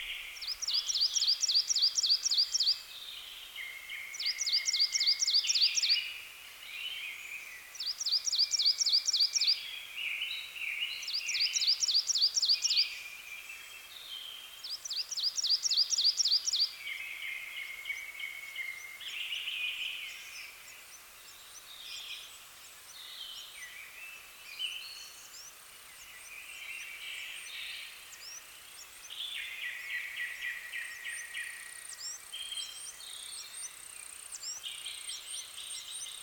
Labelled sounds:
Coal Tit (Periparus ater)
- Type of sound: song
- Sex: female, male
- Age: adult
- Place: Stolowe Mts. NP, kłodzki, Województwo dolnośląskie, Poland
- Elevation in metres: 750
- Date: 2019-04-09 5:50
- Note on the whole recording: two birds together, mating probabely (high in dense spruce crone)